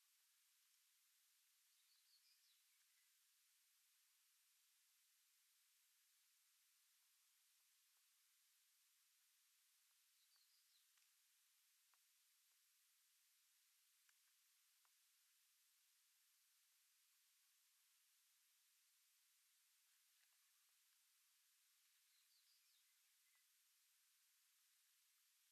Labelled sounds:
Black-throated Grey Warbler (Setophaga nigrescens)